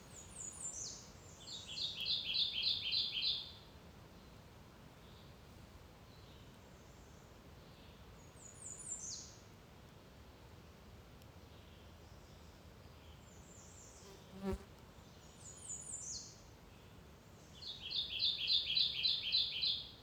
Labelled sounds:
Kentucky Warbler (Geothlypis formosa)
- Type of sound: song
- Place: G.R. Thompson WMA--Trillium Trail, United States
- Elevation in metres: 650
- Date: 2023-06-13 12:27